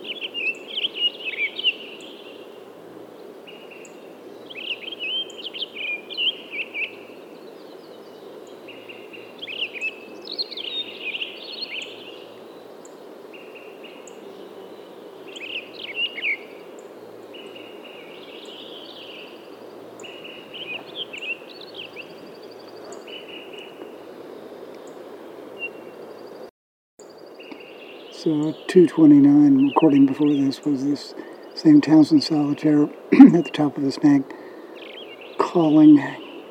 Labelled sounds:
Townsend's Solitaire (Myadestes townsendi)